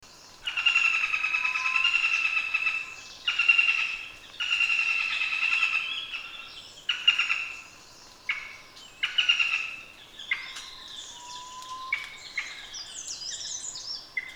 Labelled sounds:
Scaly-bellied Woodpecker (Picus squamatus)
- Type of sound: call
- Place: Cloud's End, Uttarakhand, India
- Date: 2019-04-18 5:54